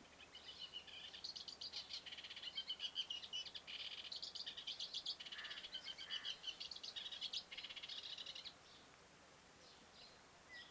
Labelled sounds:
Sykes's Warbler (Iduna rama)
- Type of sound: song
- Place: Khorr Kalba, Sharjah, United Arab Emirates
- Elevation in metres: 0
- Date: 2018-05-18 09:30
- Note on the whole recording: Bird singing from mangrove edge; two cuts taken in quick succession. High pass filter applied due to wind distortion. Several birds present in area whilst recording was made